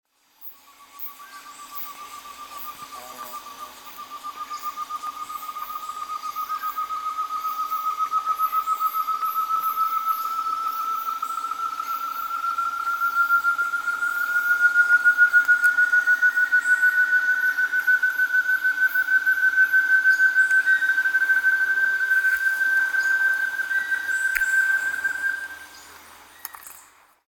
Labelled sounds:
Cryptic Antthrush (Chamaeza meruloides)
- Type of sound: canto
- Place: Hotel Monte Verde, Brazil
- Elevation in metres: 1250
- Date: 2019-10-31 17:20